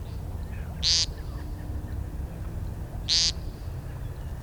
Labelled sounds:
American Woodcock (Scolopax minor)
- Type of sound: song
- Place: Maumee Bay SP, Ohio, United States
- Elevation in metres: 180
- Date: 2018-05-08 21:30
- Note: Natural vocalization. Beent and same bird as XC418099